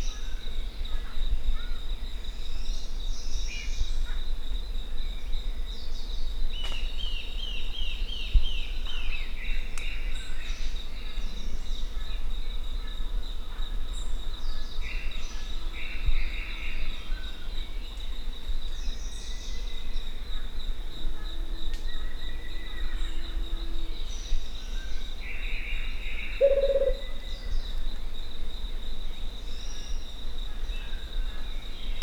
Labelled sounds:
Rufous-capped Motmot (Baryphthengus ruficapillus)
- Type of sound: song